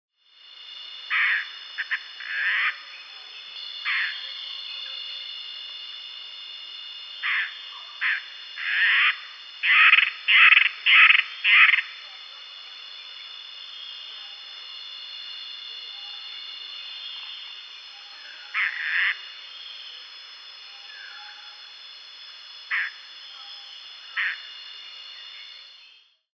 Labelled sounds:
Broad-billed Roller (Eurystomus glaucurus)
- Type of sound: call
- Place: North of Chiengi, Luapula province, Zambia
- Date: 2016-09-19 09:30